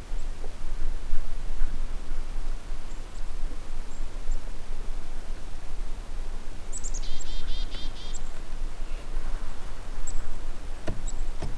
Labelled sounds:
Black-capped Chickadee (Poecile atricapillus)
- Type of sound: call